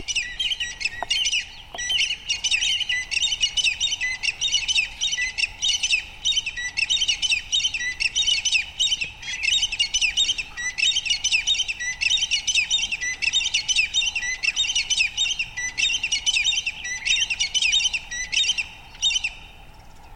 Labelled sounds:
Shelley's Francolin (Scleroptila shelleyi)
- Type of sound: call
- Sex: female, male
- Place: Manyoni, Singida, Tanzania
- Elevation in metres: 1400
- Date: 2014-07-25 08:00
- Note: Duetting pair responding to another pair (C.100 metres away) in the morning